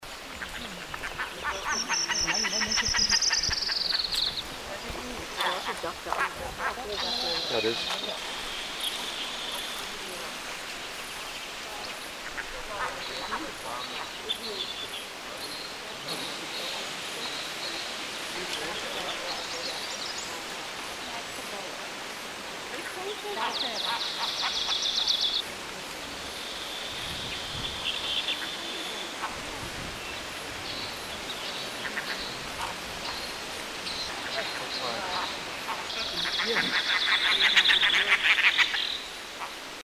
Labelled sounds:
Broad-billed Roller (Eurystomus glaucurus)
- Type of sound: call
- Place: Mantadia National Park, Moramanga, Toamasina, Madagascar
- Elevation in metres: 950
- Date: 2013-11-06 11:00